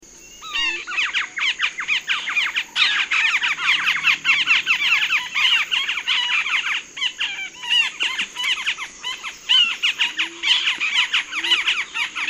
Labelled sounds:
Biak Paradise Kingfisher (Tanysiptera riedelii)
- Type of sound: call
- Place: Biak Island, Papua, Indonesia
- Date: 2009-08-08